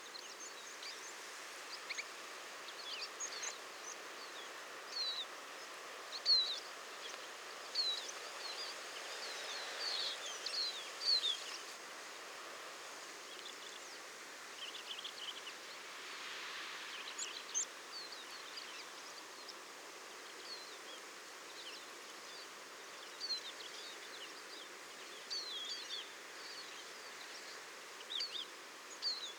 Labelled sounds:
Woodlark (Lullula arborea)
- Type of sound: flight call
- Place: National Nature Reserve of the Somme (near Saint-Quentin-en-Tourmont), Somme, Hauts-de-France, France
- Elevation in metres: 10
- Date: 2022-10-22 09:00